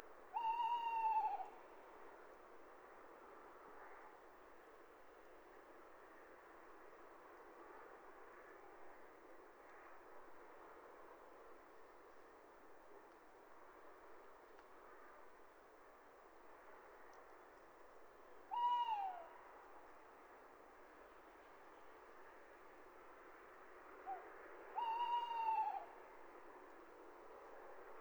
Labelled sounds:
Tawny Owl (Strix aluco)
- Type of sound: song
- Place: Swing Golf, Rougé, Loire-Atlantique, Pays de la Loire, France
- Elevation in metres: 60
- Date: 2023-12-28 18:42